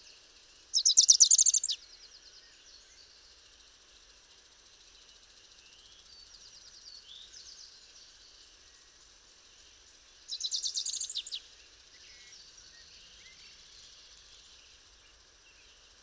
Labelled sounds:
Rufous-crowned Sparrow (Aimophila ruficeps)
- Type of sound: song
- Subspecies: duponti
- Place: Botanical Garden UNAM, Mexico
- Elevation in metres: 2300
- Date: 2018-06-06 09:30